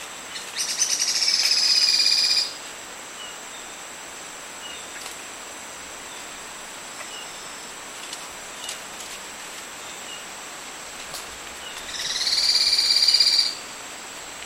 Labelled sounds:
Buff-rumped Woodpecker (Meiglyptes tristis)
- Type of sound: song, rattle
- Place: Tabin Wildlife Preserve, Lahad Datu, Sabah, Malaysia
- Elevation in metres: 280
- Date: 2013-08-24 07:00
- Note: Two or three birds moving about vine tangles in the understory